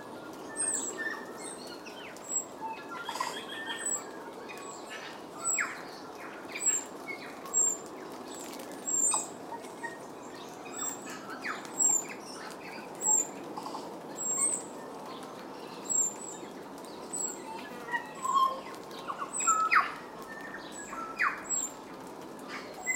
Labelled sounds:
Tui (Prosthemadera novaeseelandiae)
- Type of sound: song